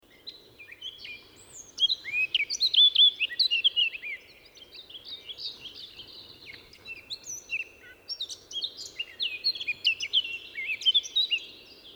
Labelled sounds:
Eurasian Blackcap (Sylvia atricapilla)
- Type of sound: song
- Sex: male
- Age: adult
- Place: Stange, Innlandet, Norway
- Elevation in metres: 150
- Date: 2021-05-20 13:27